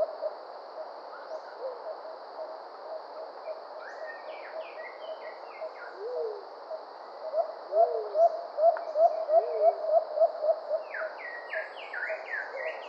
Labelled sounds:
White-eared Brown Dove (Phapitreron leucotis)
- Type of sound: song